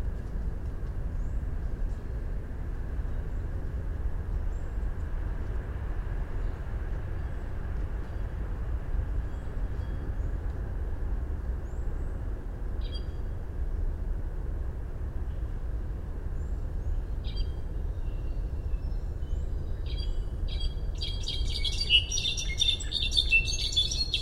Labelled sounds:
Brown-backed Solitaire (Myadestes occidentalis)
- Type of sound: song